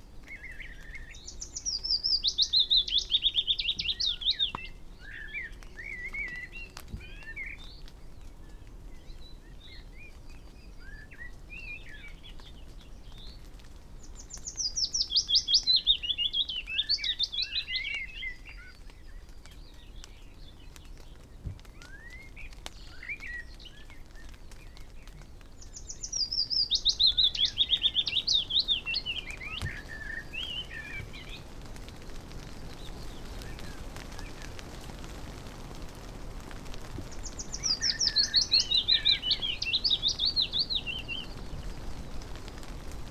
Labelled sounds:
Willow Warbler (Phylloscopus trochilus)
- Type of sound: song